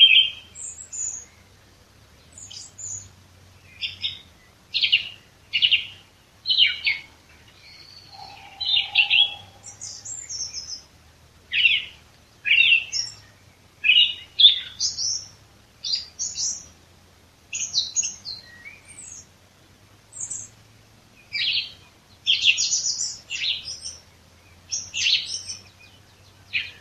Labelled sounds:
Song Thrush (Turdus philomelos)